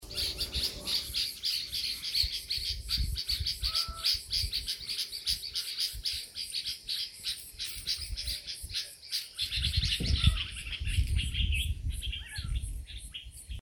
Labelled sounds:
White-spectacled Bulbul (Pycnonotus xanthopygos)
- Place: Yumurtalık, Adana, Turkey
- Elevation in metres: 20
- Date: 2021-07-21 20:07